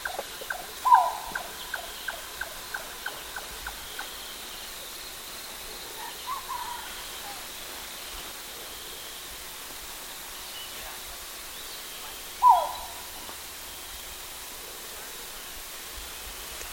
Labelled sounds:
Collared Scops Owl (Otus lettia)
- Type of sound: call
- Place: Tmat Boey, Preah Vihear Province, Cambodia
- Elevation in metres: 70
- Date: 2015-02-08 06:00